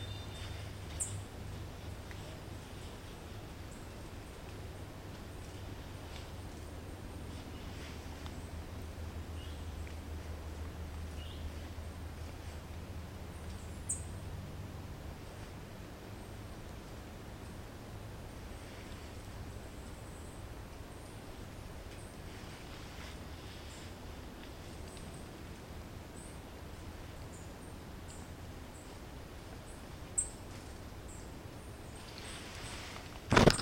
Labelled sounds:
Green-breasted Mountaingem (Lampornis sybillae)
- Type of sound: song